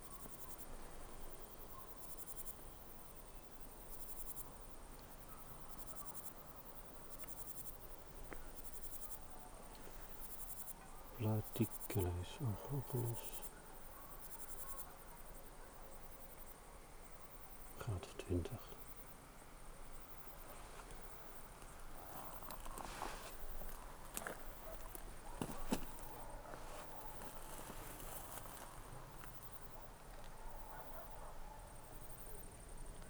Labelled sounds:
Platycleis intermedia
- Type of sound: calling song
- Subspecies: microniseos
- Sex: male
- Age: adult
- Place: Rhodos, Road E of Hotel Karavos, Archangelos, Greece
- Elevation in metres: 200
- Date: 2007-06-02 22:10
- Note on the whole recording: field recording, 20 de°C